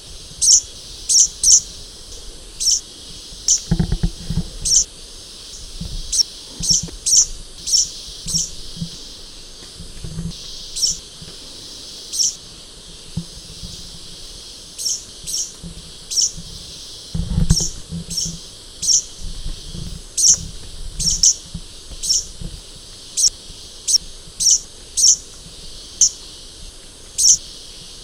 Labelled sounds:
Long-billed Hermit (Phaethornis longirostris)
- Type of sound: song